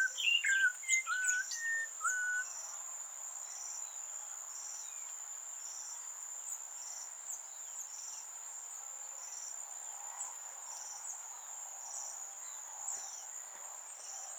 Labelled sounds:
Blue-shouldered Robin-Chat (Cossypha cyanocampter)
- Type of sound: song